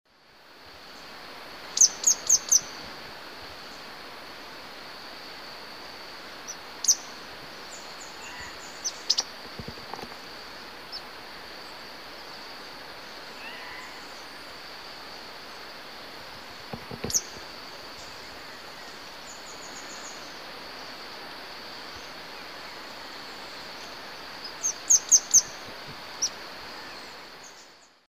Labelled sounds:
Ornate Stipplethroat (Epinecrophylla ornata)
- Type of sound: song and calls
- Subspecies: saturata
- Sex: male
- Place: Napo: 3 km NW Guagua Sumaco, Ecuador
- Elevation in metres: 1260
- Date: 1997-01-22